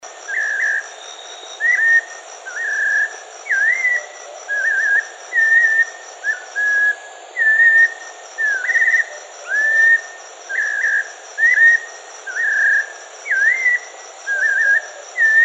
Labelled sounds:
White-necked Thrush (Turdus albicollis)
- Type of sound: song
- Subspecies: phaeopygus
- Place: PNN Amacaycau, Leticia, Amazonas, Colombia
- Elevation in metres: 110